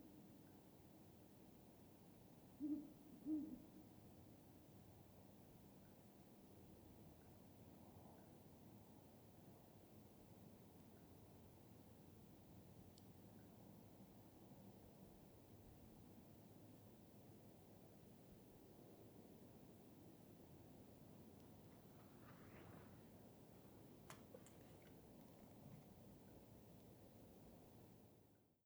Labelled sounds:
Ural Owl (Strix uralensis)
- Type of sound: call